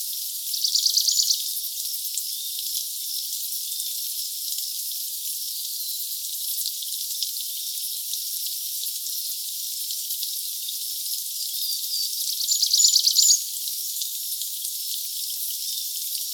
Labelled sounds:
Cinnamon Bracken Warbler (Bradypterus cinnamomeus)
- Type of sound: song
- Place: Rock wall, Chita Forest, southern Udzungwa Scarp (btw Funo and Suni camps), Tanzania
- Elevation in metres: 1348
- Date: 2019-07-09 13:03